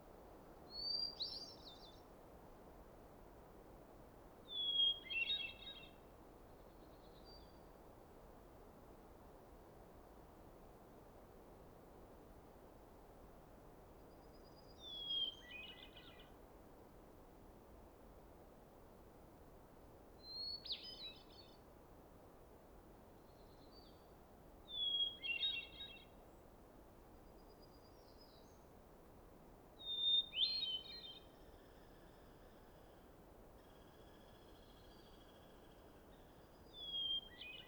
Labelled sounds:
Hermit Thrush (Catharus guttatus)
- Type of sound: song